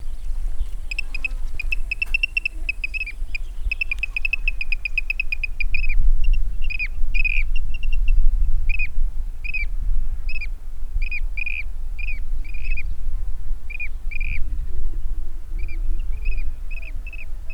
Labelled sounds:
Olive Bee-eater (Merops superciliosus)
- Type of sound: call
- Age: adult
- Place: Ampijoroa Station, Ankarafonsika NP, Mahajanga Prov., Madagascar
- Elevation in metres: 70
- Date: 2020-12-20 11:14